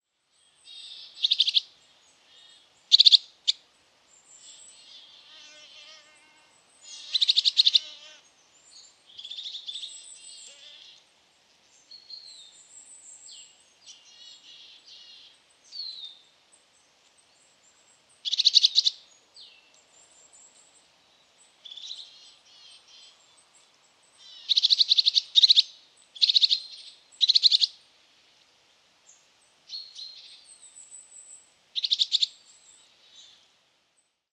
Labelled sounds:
European Crested Tit (Lophophanes cristatus)
- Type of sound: call
- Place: Kåddis, Umeå, Västerbottens län, Sweden
- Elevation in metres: 60
- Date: 2023-08-06 08:00